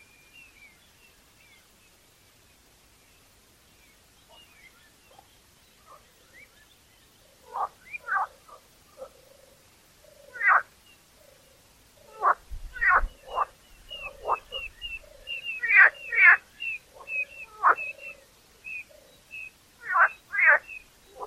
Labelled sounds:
Little Ringed Plover (Charadrius dubius)